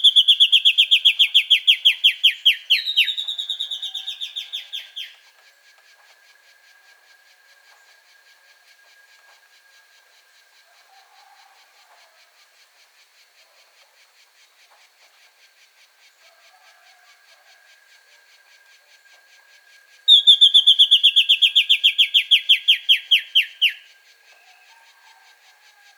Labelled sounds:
White-bellied Antbird (Myrmeciza longipes)
- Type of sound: song